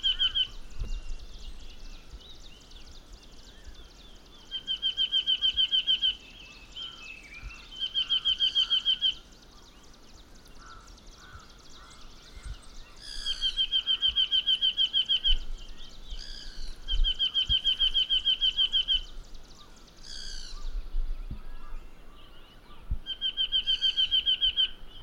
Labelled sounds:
Yunnan Nuthatch (Sitta yunnanensis)